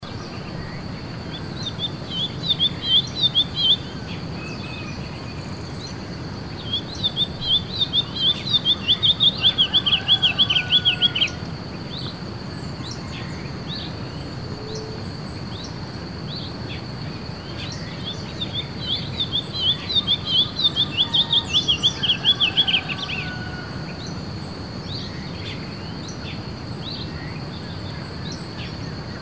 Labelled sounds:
Olive-crowned Yellowthroat (Geothlypis semiflava)
- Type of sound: song
- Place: Pichincha: Mindo, Ecuador
- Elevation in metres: 1300
- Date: 2022-02-18 06:18